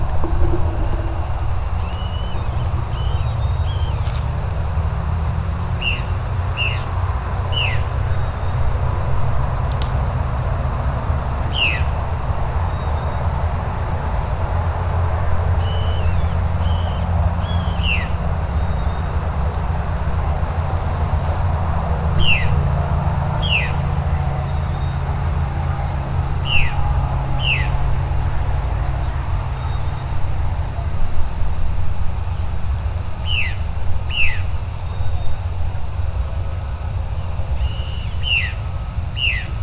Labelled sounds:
Violaceous Jay (Cyanocorax violaceus)
- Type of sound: song
- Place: Villavicencio, Meta, Colombia
- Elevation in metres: 500
- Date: 2016-10-17 09:00